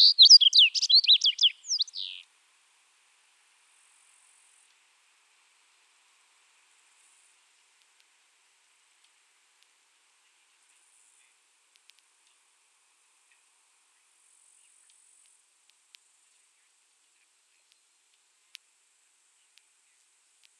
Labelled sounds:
Red Fox Sparrow (Passerella iliaca)
- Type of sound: song